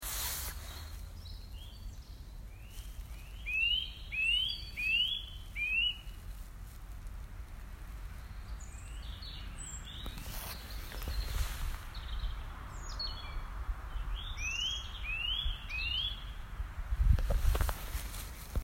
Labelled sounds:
Eurasian Nuthatch (Sitta europaea)
- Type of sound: song
- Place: Enschede, Enschede, Overijssel, Netherlands
- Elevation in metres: 30
- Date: 2018-03-31 11:00